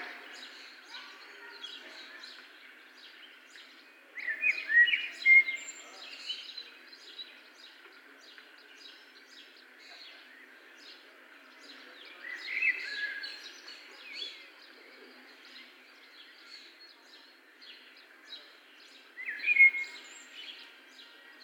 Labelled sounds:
Common Blackbird (Turdus merula)
- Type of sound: song